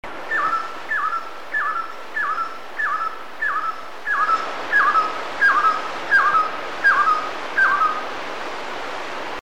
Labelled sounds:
Rufous-breasted Wood Quail (Odontophorus speciosus)
- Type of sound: song
- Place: Caserio Sabanas, Rio Sta. Agueda drainage, Cajamarca, Peru
- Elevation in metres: 1485
- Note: probably this species, based on comparison with cuts on birds of Bolivia. not seen